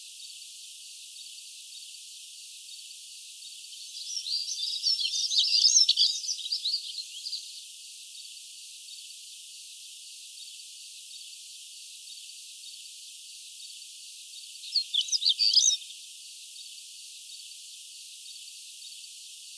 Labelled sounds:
European Stonechat (Saxicola rubicola)
- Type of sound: song